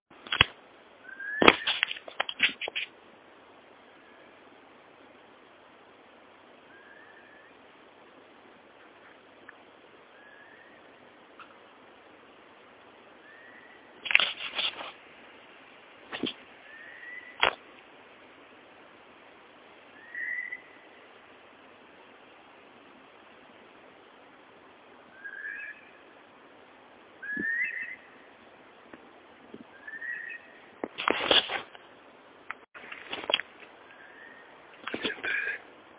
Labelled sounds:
Eurasian Curlew (Numenius arquata)
- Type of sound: call, flight call
- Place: Kalisz, Kalisz, wielkopolskie, Poland
- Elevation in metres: 122
- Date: 2014-09-11 02:30
- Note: Bird vocalized by 15 minutes . Bird was recorded on a block of flats circulating over it .Place, time of day and seazon suggests night migrant. Record was converted from AMR to MP3